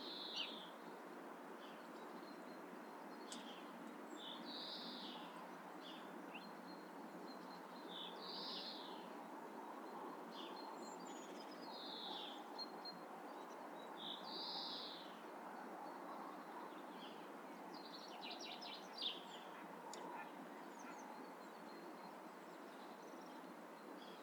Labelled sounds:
House Sparrow (Passer domesticus)
- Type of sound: call